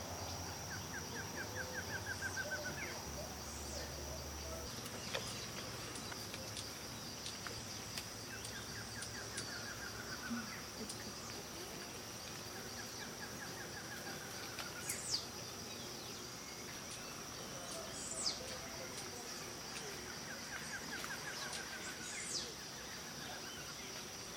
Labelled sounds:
Barred Antshrike (Thamnophilus doliatus)
- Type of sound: duet, song
- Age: adult
- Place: Feliz Natal, Mato Grosso, Brazil
- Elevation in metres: 340
- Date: 2023-02-23 8:23
- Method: in the hand